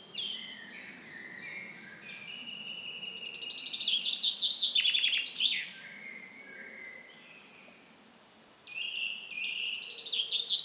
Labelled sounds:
Common Chaffinch (Fringilla coelebs)
- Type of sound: song